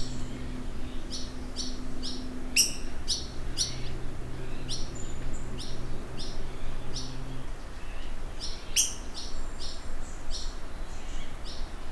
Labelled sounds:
Black-headed Grosbeak (Pheucticus melanocephalus)
- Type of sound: call